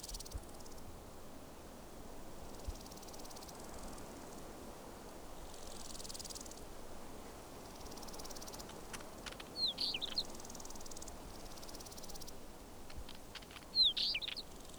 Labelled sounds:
Northern Wheatear (Oenanthe oenanthe)
- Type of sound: song